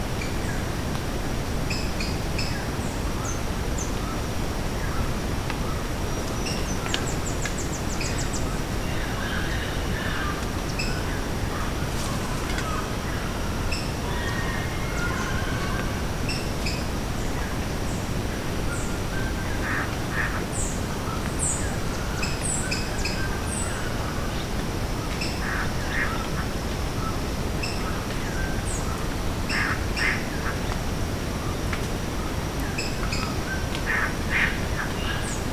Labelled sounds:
Grey Antbird (Cercomacra cinerascens)
- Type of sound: song
- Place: Peru
- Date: 2009-07-28